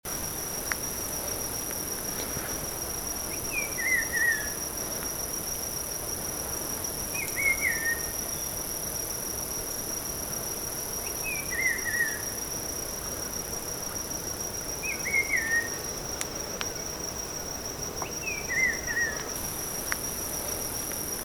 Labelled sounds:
Slate-colored Grosbeak (Saltator grossus)
- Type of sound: song
- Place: Pava Negra Nature Reserve - Florencia, Caquetá., Colombia
- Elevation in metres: 1400
- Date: 2020-12-26 16:00